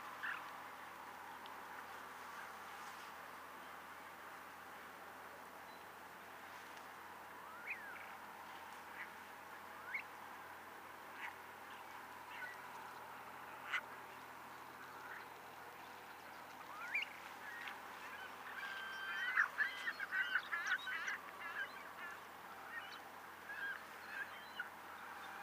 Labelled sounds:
Snowy Plover (Charadrius nivosus)
- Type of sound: call